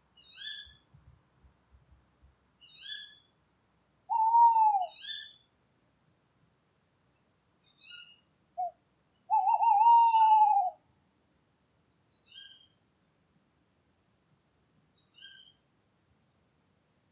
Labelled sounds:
Tawny Owl (Strix aluco)